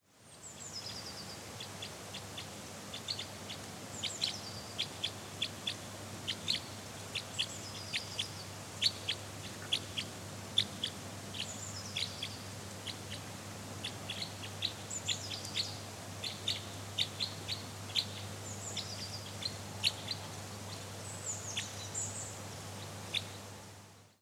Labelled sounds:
Red Crossbill (Loxia curvirostra)
- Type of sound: flight call
- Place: Överrödå, Umeå, Västerbottens län, Sweden
- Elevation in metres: 280
- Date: 2024-02-19 10:30
- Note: SNR 29dB (ISO/ITU). Call type N4/C